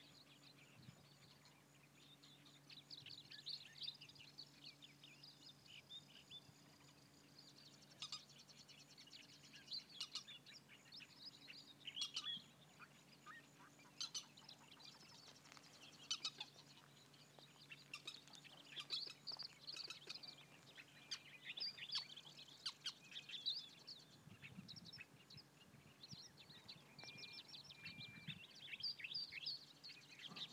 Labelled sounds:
Australian Crake (Porzana fluminea)
- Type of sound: call
- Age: adult
- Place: Alice Springs Sewage Ponds, Ilparpa, Alice Springs Municipality, Northern Territory, Australia
- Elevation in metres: 550
- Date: 2014-02-15 14:00
- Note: Several Crakes interacting in a busy reedbed with several Reed Warblers and Little Grassbird singing in the background